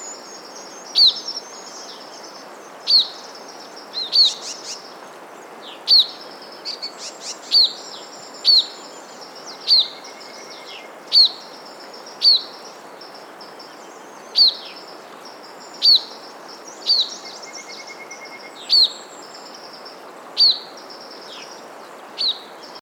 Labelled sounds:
White-tailed Nuthatch (Sitta himalayensis)
- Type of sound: call